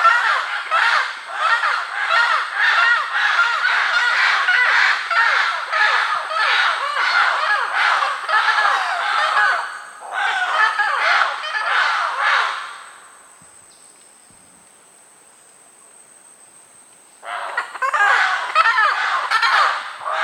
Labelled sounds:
Red-throated Caracara (Ibycter americanus)
- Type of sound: call